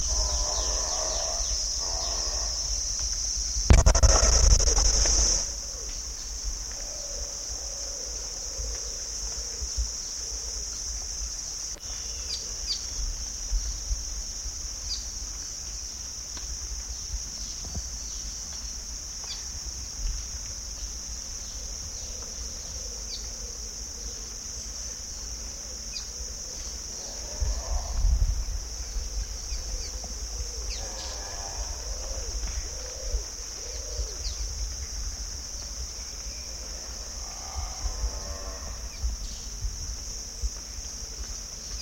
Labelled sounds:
Abbott's Booby (Papasula abbotti)
- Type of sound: call
- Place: Christmas Island, Australia
- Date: 1999-05-14
- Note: Previously published on AVoCet as AV5381. Certainty: 100%. ID determined by: seen. GPS: GeoHack. Habitat: in the very tallest trees